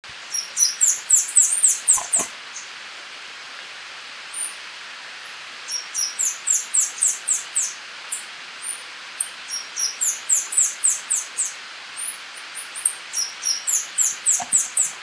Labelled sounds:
Saffron-billed Sparrow (Arremon flavirostris)
- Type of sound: song
- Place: Tabapuã, Cocalzinho de Goiás, Goiás, Brazil
- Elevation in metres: 1100
- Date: 2017-07-20 14:23